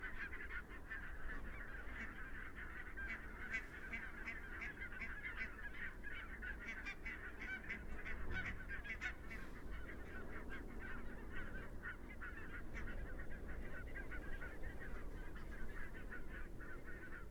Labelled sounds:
Barnacle Goose (Branta leucopsis)
- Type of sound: call, flight call
- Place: Caerlaverock WWT, Dumfriesshire, Scotland, United Kingdom
- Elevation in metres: 10
- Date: 2022-01-31 09:14